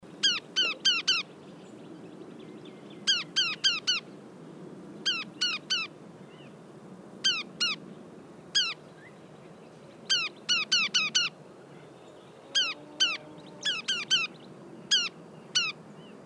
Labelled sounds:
Rufous-crowned Sparrow (Aimophila ruficeps)
- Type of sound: call, some mechanical noise as birds move through brush
- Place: Acton Grade Rd, Madera County, California, United States
- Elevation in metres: 600
- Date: 2019-03-15 09:49
- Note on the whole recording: Aggressive interactions between two RC Sparrows and an Oak Titmouse (much of the vocalization from the titmouse)